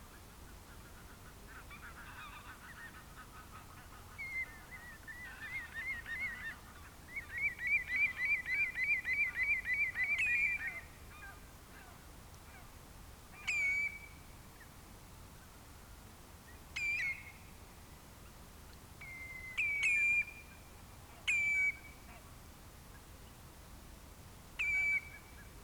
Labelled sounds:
Common Redshank (Tringa totanus)
- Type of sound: call